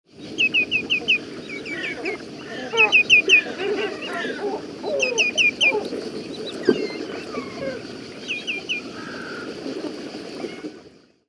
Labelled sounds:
Common Greenshank (Tringa nebularia)
- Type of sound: call, flight call
- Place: Općina Pag, Zadarska županija, Croatia
- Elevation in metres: 110
- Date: 2020-08-18 06:00
- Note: Rather short soundscape with dominating species